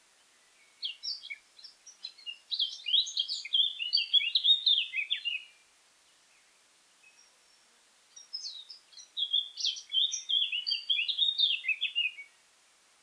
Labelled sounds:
Eurasian Blackcap (Sylvia atricapilla)
- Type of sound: song